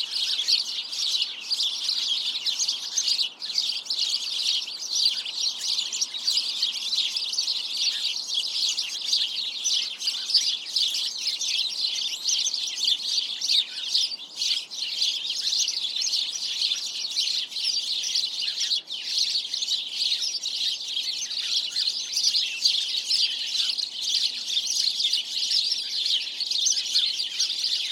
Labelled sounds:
House Sparrow (Passer domesticus)